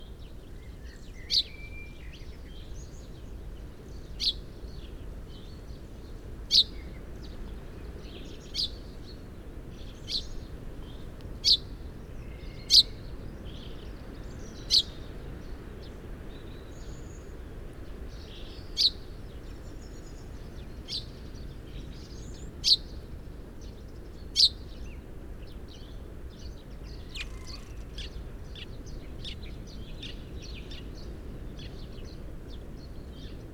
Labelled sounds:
Eurasian Tree Sparrow (Passer montanus)
- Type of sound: call, flight call
- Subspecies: montanus
- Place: Ryedale District (near West Heslerton), North Yorkshire, England, United Kingdom
- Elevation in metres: 170
- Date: 2018-04-25 05:16